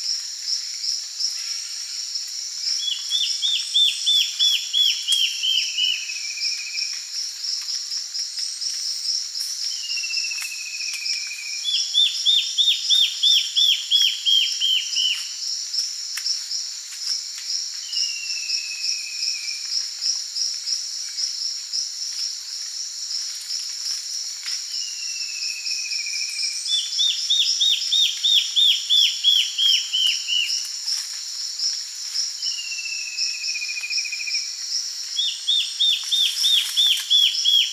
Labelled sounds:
Black-faced Antbird (Myrmoborus myotherinus)
- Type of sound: song